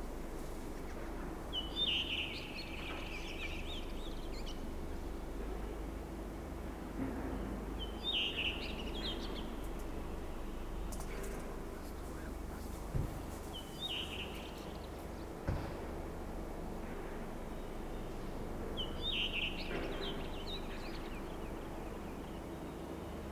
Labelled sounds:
Redwing (Turdus iliacus)
- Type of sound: song